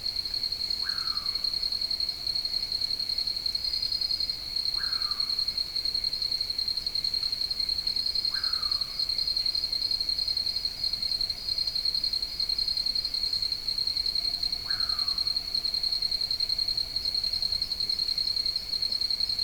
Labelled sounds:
Ocellated Poorwill (Nyctiphrynus ocellatus)
- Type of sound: song